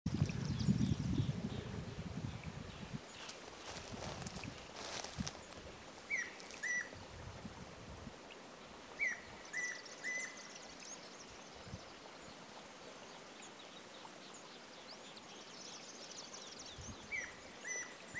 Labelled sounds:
Tawny Antpitta (Grallaria quitensis)
- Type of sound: song
- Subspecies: quitensis
- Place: Lagunas de Manú, Saraguro, Loja, Ecuador
- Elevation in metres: 3400
- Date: 2013-11-07 10:30